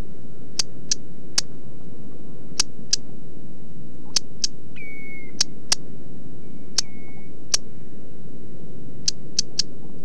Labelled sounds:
Sedge Warbler (Acrocephalus schoenobaenus)
- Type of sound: call